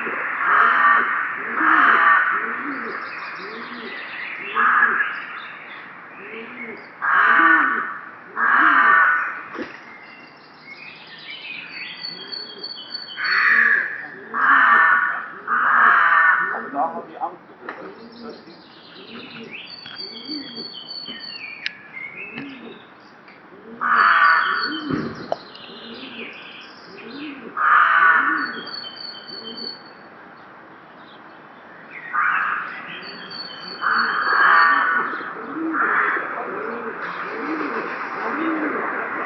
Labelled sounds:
Rock Dove (Columba livia)
- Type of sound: song
- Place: Augsburg, Untere Jakobermauer, Germany
- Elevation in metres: 480
- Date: 2017-05-21 09:30
- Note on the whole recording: Columba livia domestica -- in city habitat - habi: 'unte-jakomau-CIY1'